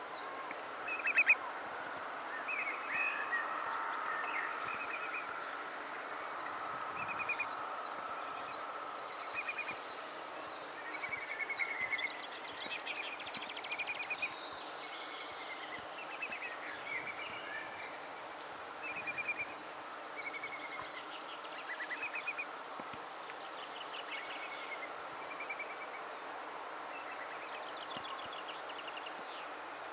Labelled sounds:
Eurasian Whimbrel (Numenius phaeopus)
- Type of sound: flight call
- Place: Inch, County Cork, Ireland
- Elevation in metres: 10
- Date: 2018-04-28 15:27
- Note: Calls from some unseen birds as they migrated over at a height. High pass filter applied below 1kHz